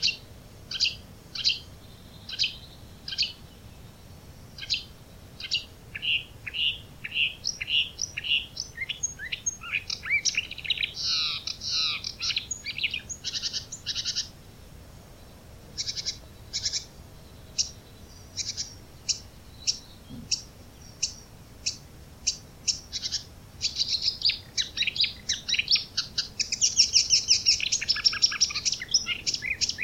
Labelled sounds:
Marsh Warbler (Acrocephalus palustris)
- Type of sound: song